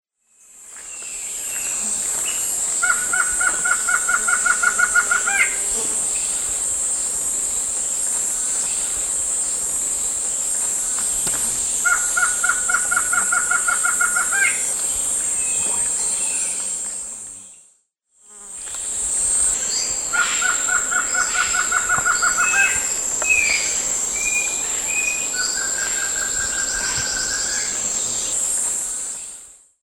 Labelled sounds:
Black-crowned Antshrike (Thamnophilus atrinucha)
- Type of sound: duet, song
- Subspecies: atrinucha
- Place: Pichincha: Pedro Vicente de Maldonado, Ecuador
- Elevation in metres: 500